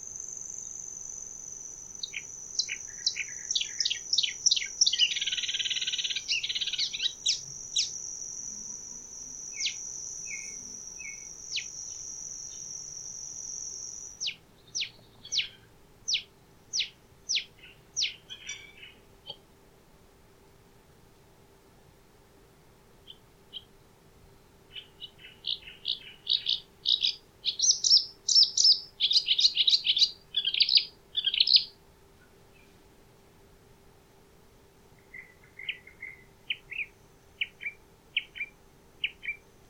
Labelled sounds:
Marsh Warbler (Acrocephalus palustris)
- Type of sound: song